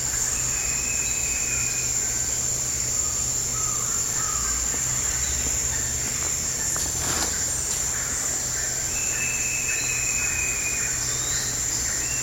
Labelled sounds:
Black-throated Trogon (Trogon rufus)
- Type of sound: song